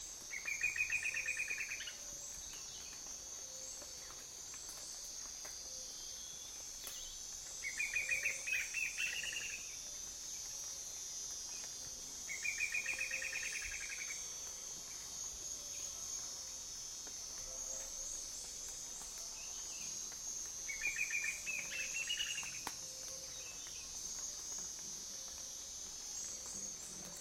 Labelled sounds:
Dusky Antbird (Cercomacroides tyrannina)
- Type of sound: song
- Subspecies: saturatior
- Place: Saul, St Laurent Du Maroni, French Guiana
- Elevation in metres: 210
- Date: 2012-09-17 06:57